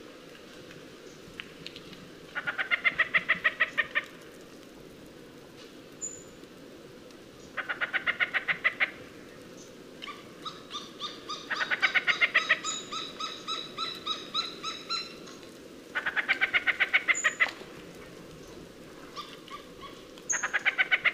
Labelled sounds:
Elegant Trogon (Trogon elegans)
- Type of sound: call